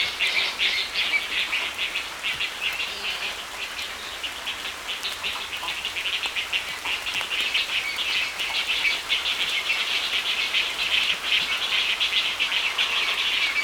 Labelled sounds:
Grey Heron (Ardea cinerea)